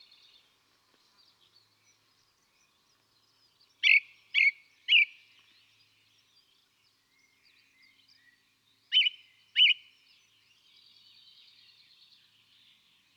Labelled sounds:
Ring Ouzel (Turdus torquatus)